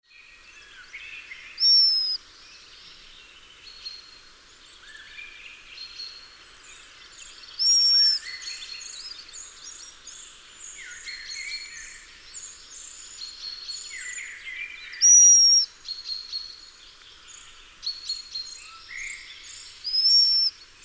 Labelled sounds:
Eurasian Pygmy Owl (Glaucidium passerinum)
- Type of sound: begging call
- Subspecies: passerinum
- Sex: female
- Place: Gmina Bircza (near Bircza), przemyski, Województwo podkarpackie, Poland
- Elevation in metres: 280
- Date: 2017-03-22 13:00